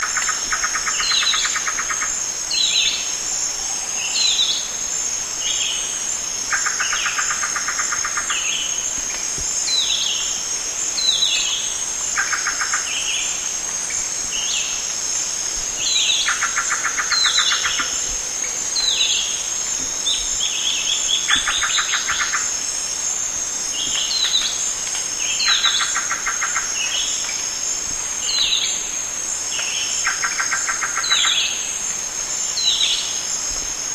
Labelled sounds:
Northern Slaty Antshrike (Thamnophilus punctatus)
- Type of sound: alarm call, call
- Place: Kourou, piste de la Montagne Plomb, French Guiana
- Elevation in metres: 10
- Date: 2018-10-14 08:00
- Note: ID uncertain. Maybe Taraba major ?